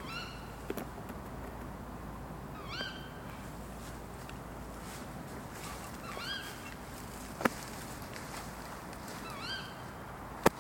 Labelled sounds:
Tawny Owl (Strix aluco)
- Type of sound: call